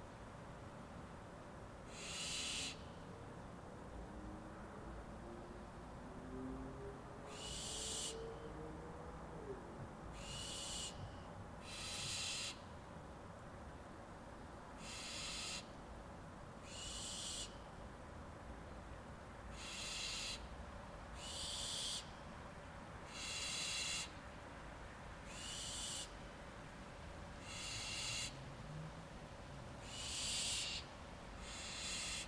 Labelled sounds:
Western Barn Owl (Tyto alba)